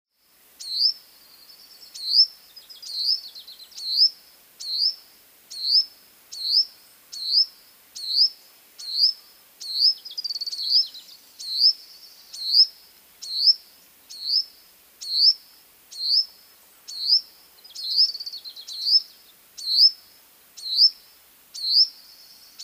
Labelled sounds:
Hutton's Vireo (Vireo huttoni)
- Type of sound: flight call, song
- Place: Prisoner's Harbor, Santa Cruz Island, Santa Barbara Co., California, United States
- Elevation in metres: 0
- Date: 2017-02-12 11:47
- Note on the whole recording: interacted with second Hutton's Vireo while flying to another perch to join second at 0:28